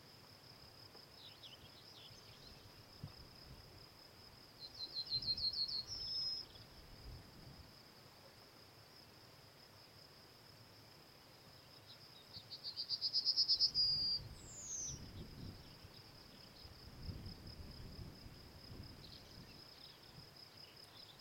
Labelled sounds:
Yellowhammer (Emberiza citrinella)
- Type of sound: song